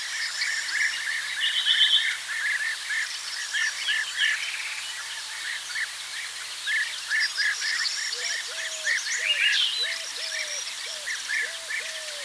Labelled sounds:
European Bee-eater (Merops apiaster)
- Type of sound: flight call
- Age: adult
- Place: Hotel El Horcajo (near Montecorto), Málaga, Andalusia, Spain
- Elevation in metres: 440
- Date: 2023-04-21 07:30
- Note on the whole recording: Flying over agro area, near breeding sites in steep hills